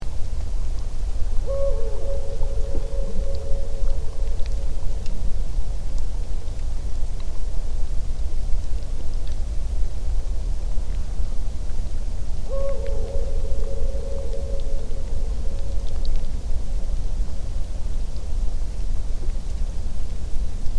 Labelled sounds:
Eurasian Eagle-Owl (Bubo bubo)